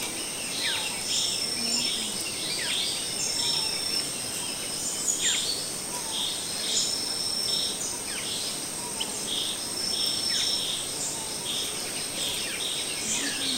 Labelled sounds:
African Shrike-flycatcher (Megabyas flammulatus)
- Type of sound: song